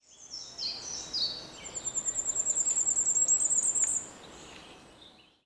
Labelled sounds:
Common Firecrest (Regulus ignicapilla)
- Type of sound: song
- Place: Ain Draham, Jendouba, Tunisia
- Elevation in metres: 650
- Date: 2015-05-12 07:30